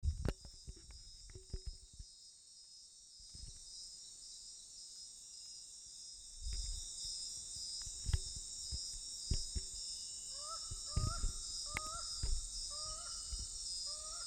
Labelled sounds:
Slaty-backed Forest Falcon (Micrastur mirandollei)
- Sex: male
- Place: La Macarena, Meta, Colombia
- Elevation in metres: 280
- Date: 2021-05-13 18:00